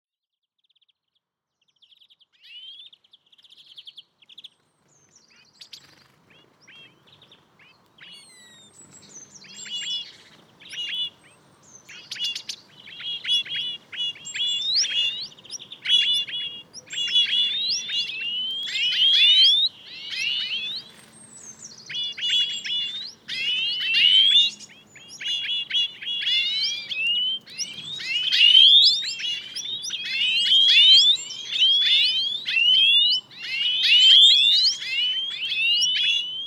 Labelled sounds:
European Greenfinch (Chloris chloris)
- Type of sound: alarm call, call
- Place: Chassey, Côte-d'Or, Bourgogne-Franche-Comté, France
- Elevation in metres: 311
- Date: 2020-03-27 08:57